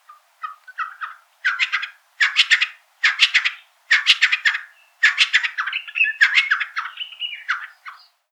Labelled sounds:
Natal Spurfowl (Pternistis natalensis)
- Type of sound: call
- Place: Klerksdorp, Southern DC, North West, South Africa
- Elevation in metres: 1400
- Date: 2019-09-05 06:00
- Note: Bird calling as it crosses road